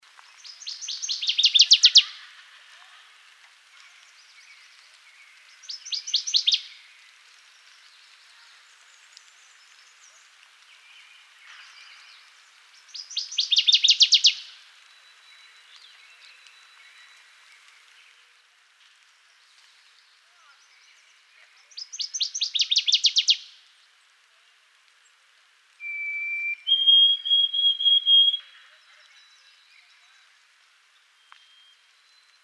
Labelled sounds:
Northern Waterthrush (Parkesia noveboracensis)
- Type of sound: song
- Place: Swan Lake Provincial Park, British Columbia, Canada
- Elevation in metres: 750
- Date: 2014-06-13 21:10